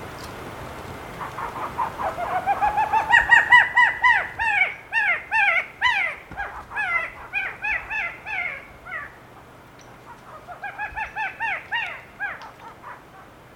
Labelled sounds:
Koepcke's Screech Owl (Megascops koepckeae)
- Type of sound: song